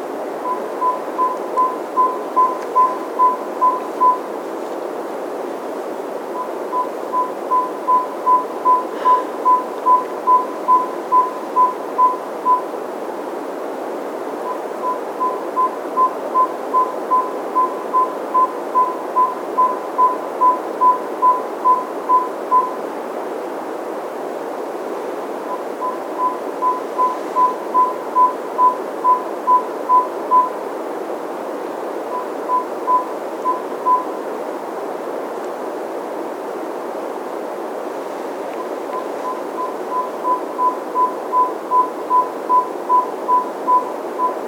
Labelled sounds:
Northern Saw-whet Owl (Aegolius acadicus)
- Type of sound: song